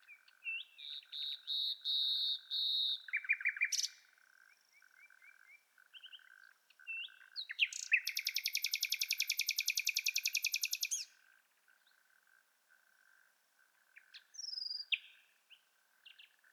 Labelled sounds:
Common Nightingale (Luscinia megarhynchos)
- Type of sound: song